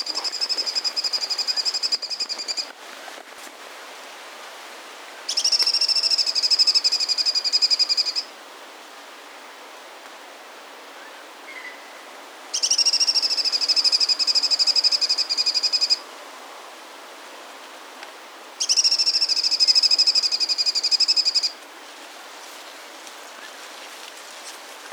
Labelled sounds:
Fork-tailed Sunbird (Aethopyga christinae)
- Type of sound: call